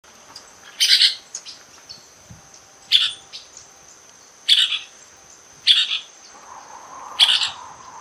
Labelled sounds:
White-spotted Woodpecker (Veniliornis spilogaster)
- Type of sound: alarm call
- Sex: male
- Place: São Francisco de Paula, Rio Grande do Sul, Brazil
- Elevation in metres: 900
- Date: 2018-03-06 14:02